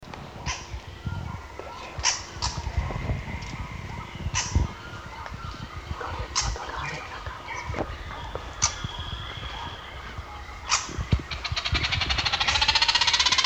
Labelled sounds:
Peruvian Recurvebill (Syndactyla ucayalae)
- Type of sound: call, song
- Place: Manu Wildlife Centre, Madre de Dios, Peru
- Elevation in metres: 320
- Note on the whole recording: Pair foraging in Guadua bamboo along antthrush (Bambu Viejo) Trail